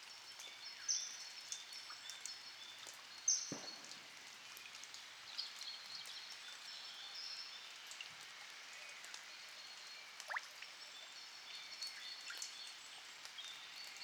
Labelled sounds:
Great Tit (Parus major)
- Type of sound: song